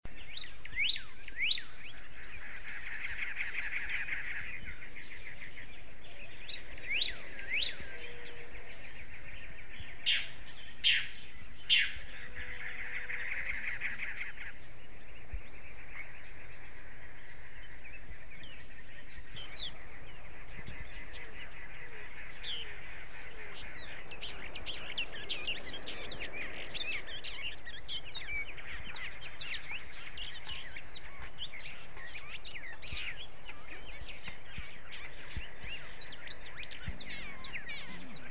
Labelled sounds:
Pyrrhuloxia (Cardinalis sinuatus)
- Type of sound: song
- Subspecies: peninsulae
- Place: Punta Arena, Baja Sur, Mexico
- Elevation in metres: 10
- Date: 2007-03-21 06:25